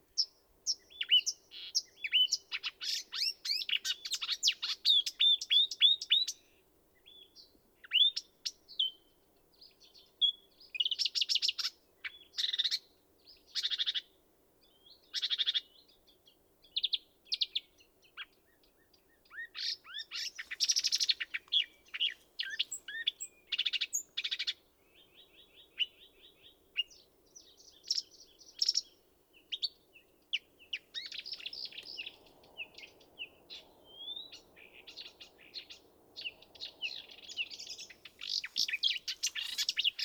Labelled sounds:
Marsh Warbler (Acrocephalus palustris)
- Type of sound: song